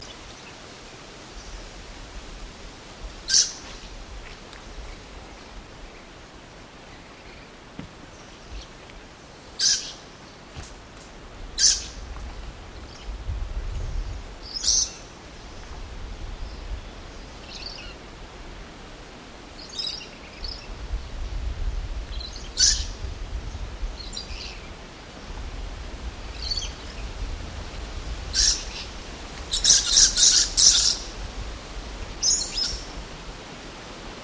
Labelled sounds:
Olive-headed Lorikeet (Trichoglossus euteles)
- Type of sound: call
- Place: Timor Barat, Gunung Mutis, Indonesia
- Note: Previously published on AVoCet as AV5691. Certainty: 100%. ID determined by: seen. GPS: GoogleEarth. Habitat: eucalypts, fairly open area. Recorded April 21-22, 1999